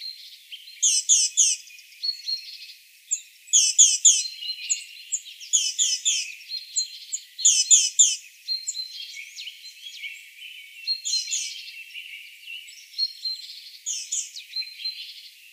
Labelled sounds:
Marsh Tit (Poecile palustris)
- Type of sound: call
- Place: Riesewohld, Dithmarschen, Schleswig-Holstein, Germany
- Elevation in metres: 30
- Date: 2011-03-22
- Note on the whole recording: The calls in the foreground were discussed (see forum topic 3008). Sound was trapped, birds not seen